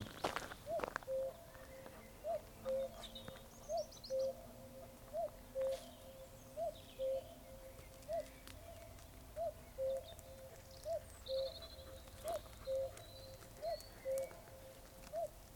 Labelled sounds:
Common Cuckoo (Cuculus canorus)
- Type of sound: song
- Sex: male
- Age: adult
- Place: Tawnyeeny, Castlebar, Co. Mayo, Ireland
- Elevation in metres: 120
- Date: 2022-05-07 19:30